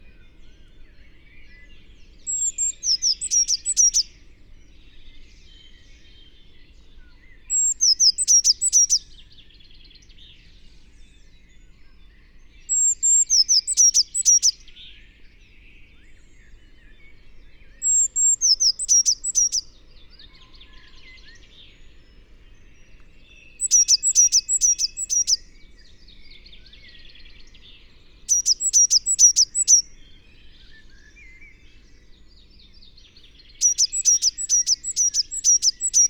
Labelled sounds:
Eurasian Blue Tit (Cyanistes caeruleus)
- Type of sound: call
- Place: Ryedale District (near Helperthorpe), North Yorkshire, England, United Kingdom
- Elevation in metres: 80
- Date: 2014-04-08 05:54